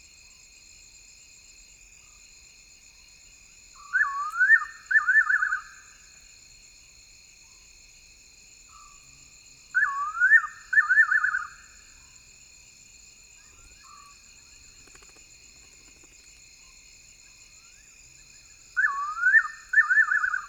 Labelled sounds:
Fiery-necked Nightjar (Caprimulgus pectoralis)
- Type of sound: song